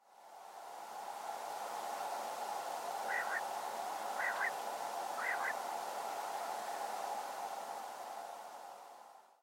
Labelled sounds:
Common Quail (Coturnix coturnix)
- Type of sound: nocturnal flight call
- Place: Bekemaheerd, Groningen, Groningen, Netherlands
- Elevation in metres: 0
- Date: 2020-05-27 01:00